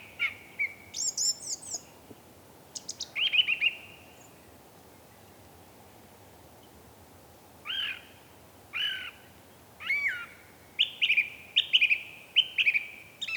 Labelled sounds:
Song Thrush (Turdus philomelos)
- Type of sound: song